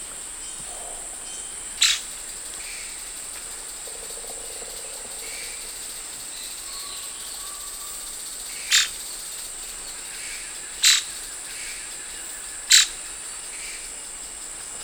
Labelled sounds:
White-browed Antbird (Myrmoborus leucophrys)
- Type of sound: call
- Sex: male
- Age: adult
- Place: Puerto Rico, Manuripi, Pando Department, Bolivia
- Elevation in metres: 170
- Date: 2022-09-18 15:07